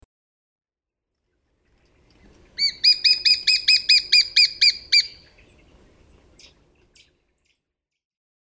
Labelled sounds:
Lesser Spotted Woodpecker (Dryobates minor)
- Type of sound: call
- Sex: male
- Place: Rotlia Stange, County of Hedmark, Norway
- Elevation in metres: 150
- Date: 2013-10-13 14:00